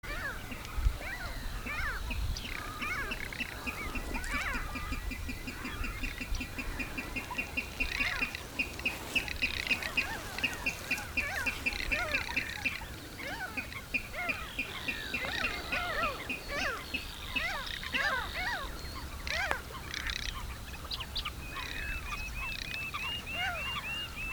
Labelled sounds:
Water Rail (Rallus aquaticus)
- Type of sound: song
- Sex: male
- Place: Apanasenkovskiy rayon, Stavropolskiy kray, Russian Federation
- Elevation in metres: 10
- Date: 2017-04-14 06:00